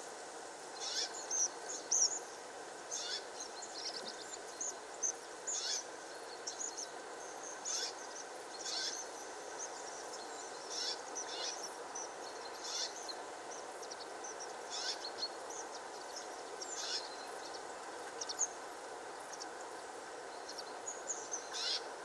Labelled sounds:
Brambling (Fringilla montifringilla)
- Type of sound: call